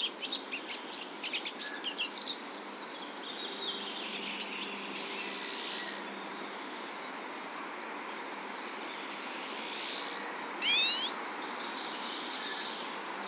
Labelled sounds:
Pine Siskin (Spinus pinus)